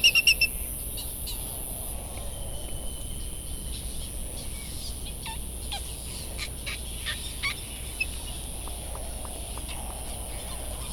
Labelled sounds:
Bonin Petrel (Pterodroma hypoleuca)